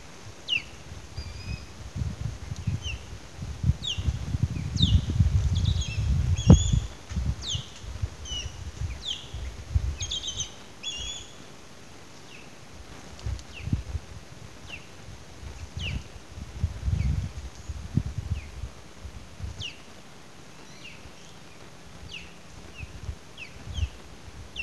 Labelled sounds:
Western Osprey (Pandion haliaetus)
- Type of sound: flight call